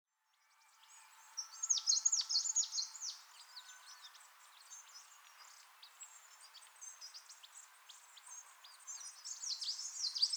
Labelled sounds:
Blyth's Leaf Warbler (Phylloscopus reguloides)
- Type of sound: call, song
- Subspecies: reguloides
- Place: Lugu Lake, Ninglang, Yunnan, China
- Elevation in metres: 2900
- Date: 2021-07-15 09:30